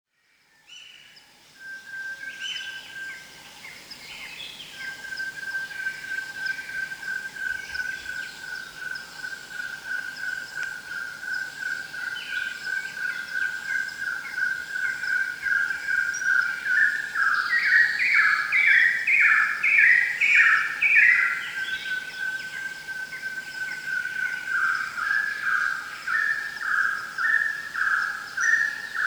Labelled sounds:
Green-legged Partridge (Tropicoperdix chloropus)
- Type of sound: song
- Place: Cat Tien National Park, Cochinchina, Vietnam
- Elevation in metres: 370